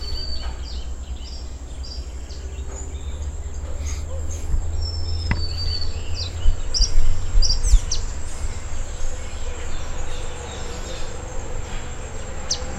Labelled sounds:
Scaly-breasted Hummingbird (Phaeochroa cuvierii)
- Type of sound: song